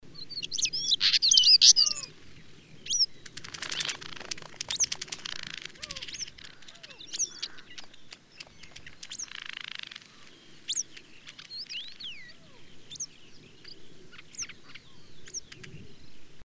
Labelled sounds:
Siberian Stonechat (Saxicola maurus)
- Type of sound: call
- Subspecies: maurus
- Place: Zolotaya Niva, Kazakhstan
- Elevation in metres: 167
- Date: 2011-05-09 09:45
- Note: 2 AD males